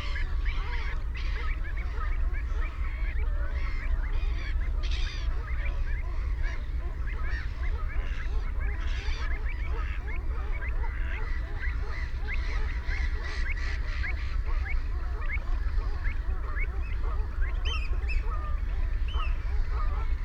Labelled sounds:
Black-headed Gull (Chroicocephalus ridibundus)